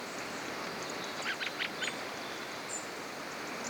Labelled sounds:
Ring Ouzel (Turdus torquatus)
- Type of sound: nocturnal flight call
- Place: Lège-Cap-Ferret, Gironde, Nouvelle-Aquitaine, France
- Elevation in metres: 10
- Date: 2019-10-22 05:00